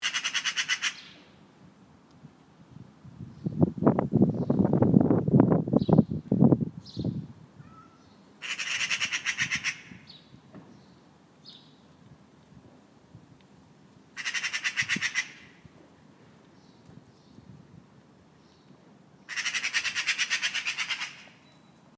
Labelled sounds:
Eurasian Magpie (Pica pica)
- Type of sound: alarm call
- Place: Bergen, Bergen, Hordaland, Norway
- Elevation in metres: 0
- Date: 2019-06-22 16:00